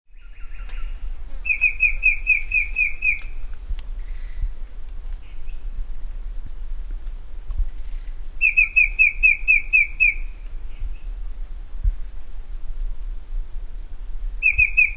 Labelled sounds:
Black-headed Antbird (Percnostola rufifrons)
- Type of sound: song
- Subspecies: jensoni
- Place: Otorongo Lodge, Loreto, Peru
- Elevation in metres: 100
- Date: 2010-05-27 12:55
- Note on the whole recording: Male after playback. In young secondary growth